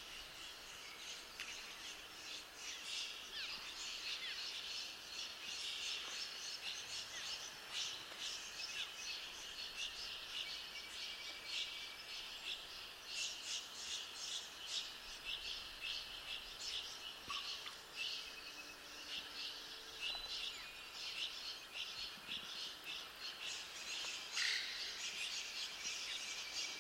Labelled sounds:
American Cliff Swallow (Petrochelidon pyrrhonota)